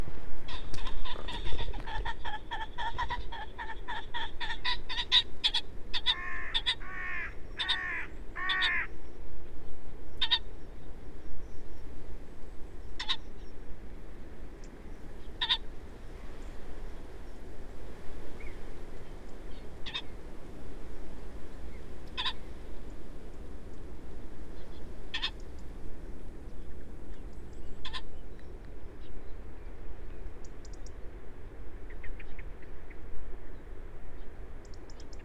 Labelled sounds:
Common Pheasant (Phasianus colchicus)
- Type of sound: call, flight call, wing beats
- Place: Ryedale District (near West Lutton), North Yorkshire, England, United Kingdom
- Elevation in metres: 100
- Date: 2016-10-17 07:52